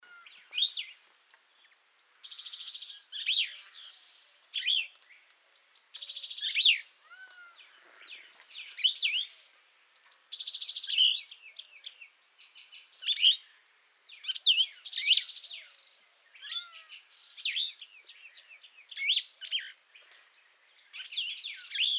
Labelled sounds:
Cassin's Vireo (Vireo cassinii)
- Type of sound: song
- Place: Silver Creek, Cave Creek Canyon, Cochise County, Arizona, United States
- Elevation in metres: 1500
- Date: 2015-05-04 08:33
- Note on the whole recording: song from migrant foraging in oaks and junipers